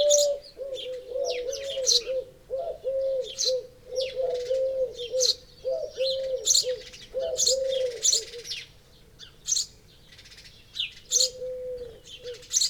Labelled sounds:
Eurasian Tree Sparrow (Passer montanus)
- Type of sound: call